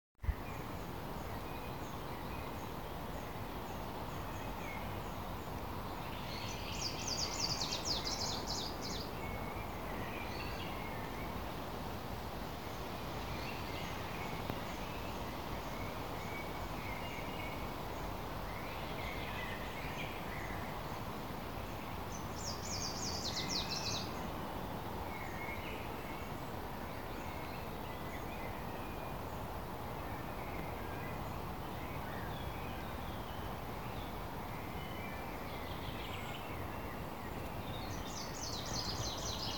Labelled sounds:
Greenish Warbler (Phylloscopus trochiloides)
- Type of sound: song
- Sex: male
- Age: adult
- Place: Uppsala, Uppsala, Uppsala län, Sweden
- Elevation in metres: 30
- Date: 2021-05-28 19:00